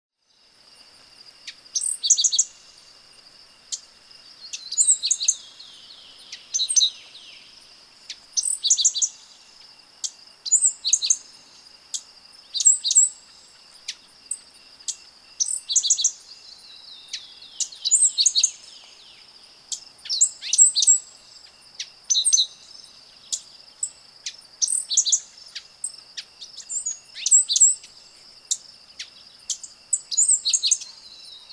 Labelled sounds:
Five-striped Sparrow (Amphispizopsis quinquestriata)
- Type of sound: call, song
- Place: Box Canyon, Pima County, Arizona, United States
- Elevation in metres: 1500
- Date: 2019-07-23 18:59